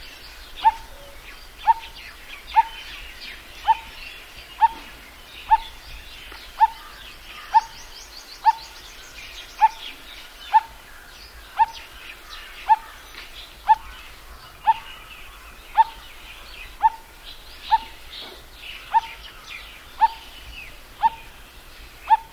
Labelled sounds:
Coppersmith Barbet (Psilopogon haemacephalus)
- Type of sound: call
- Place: Corbett NP, Uttaranchal, India
- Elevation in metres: 600